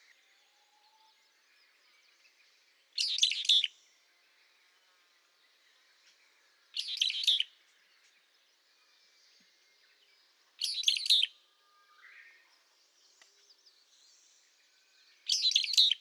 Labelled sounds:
Brown-eared Bulbul (Hypsipetes amaurotis)
- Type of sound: call